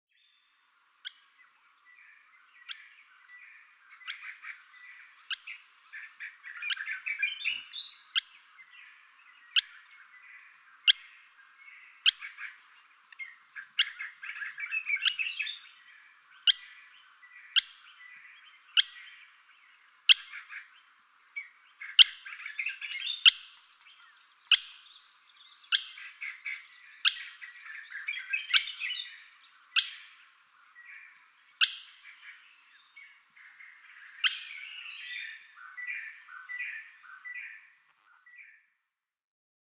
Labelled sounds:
African Goshawk (Accipiter tachiro)
- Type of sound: call
- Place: Mutinondo Wilderness area, Northern Province, Zambia
- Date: 2016-09-14 07:00